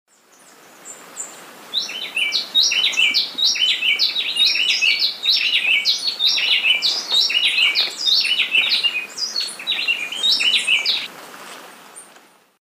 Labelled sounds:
Grey-breasted Wood Wren (Henicorhina leucophrys)
- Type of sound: duet
- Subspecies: leucophrys
- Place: Pichincha: Tandayapa ridge 3 km SSW Tandayapa, Ecuador
- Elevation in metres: 2300